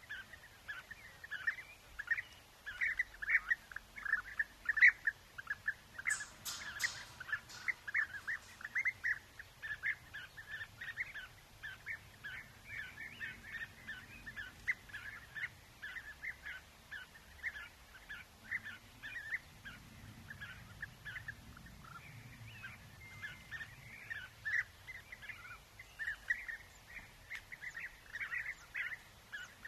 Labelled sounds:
European Bee-eater (Merops apiaster)